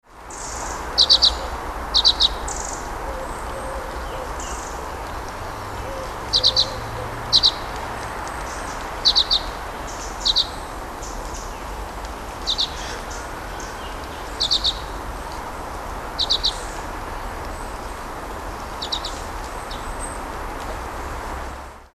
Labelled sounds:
Lesser Redpoll (Acanthis cabaret)
- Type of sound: call
- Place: Wanstead Park, Greater London, United Kingdom
- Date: 2011-11-20 09:45